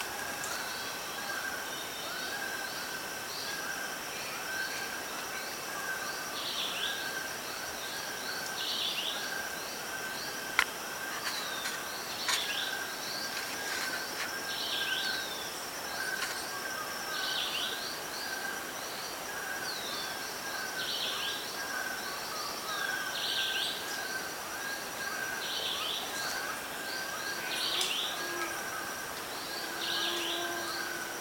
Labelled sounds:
Rufous-naped Greenlet (Pachysylvia semibrunnea)
- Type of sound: song
- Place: Amalfi, Antioquia, Colombia
- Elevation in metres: 1500
- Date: 2016-03-12 09:30
- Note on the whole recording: One individual was heard on understory at forest interior in a relatively small forest fragment. Recording distance was aproximately 12 meters